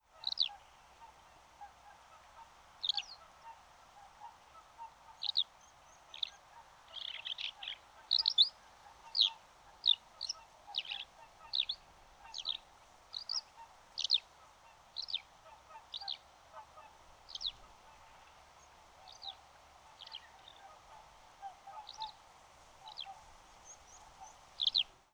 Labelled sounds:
Eurasian Skylark (Alauda arvensis)
- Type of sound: call, flight call
- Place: Sandemar, Österhaninge, Södermanland, Sweden
- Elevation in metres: 0
- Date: 2019-10-13 07:55